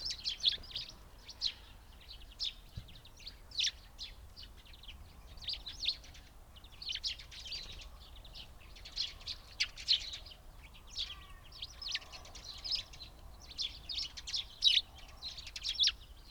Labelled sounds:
Eurasian Tree Sparrow (Passer montanus)
- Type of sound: call